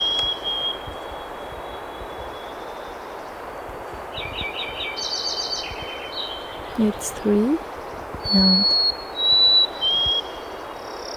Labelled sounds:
White-throated Sparrow (Zonotrichia albicollis)
- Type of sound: song
- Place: Tumbler Ridge, Canada
- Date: 2016-06-14 03:33